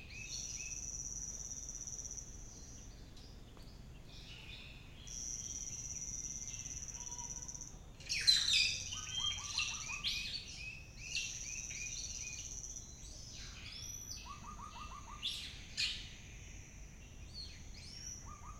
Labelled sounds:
Tooth-billed Bowerbird (Scenopoeetes dentirostris)
- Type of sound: song